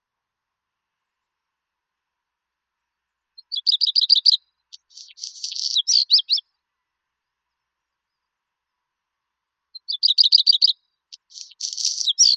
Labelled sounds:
Black Redstart (Phoenicurus ochruros)
- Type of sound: song